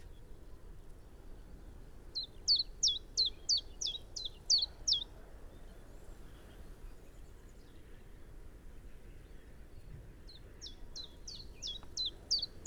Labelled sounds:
Common Chiffchaff (Phylloscopus collybita)
- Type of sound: song
- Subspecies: collybita
- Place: Ryedale District (near West Lutton), North Yorkshire, England, United Kingdom
- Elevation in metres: 80
- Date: 2023-04-12 07:04